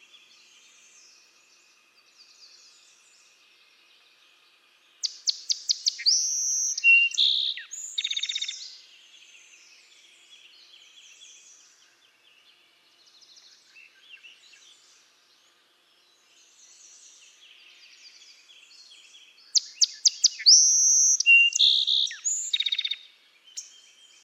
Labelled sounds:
Song Sparrow (Melospiza melodia)
- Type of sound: song